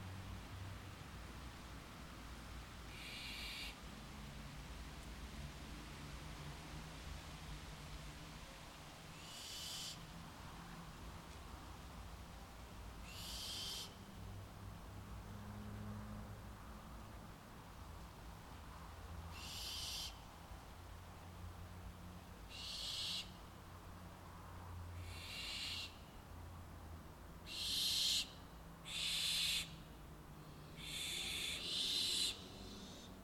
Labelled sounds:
Western Barn Owl (Tyto alba)